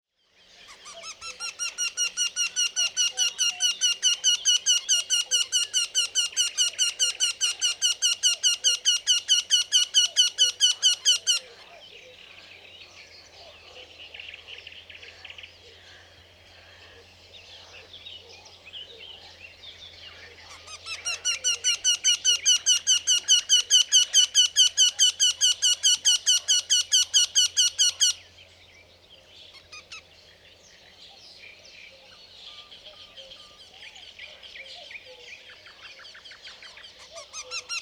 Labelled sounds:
Eurasian Wryneck (Jynx torquilla)
- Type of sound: song
- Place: Svalovychi, Lyubeshivs'kyi district, Volyn Oblast, Ukraine
- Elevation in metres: 140
- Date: 2023-05-17 08:25